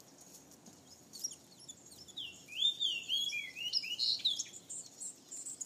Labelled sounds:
Red Fox Sparrow (Passerella iliaca)
- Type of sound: song
- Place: Timmins, Cochrane District, Ontario, Canada
- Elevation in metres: 300
- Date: 2017-04-24 10:30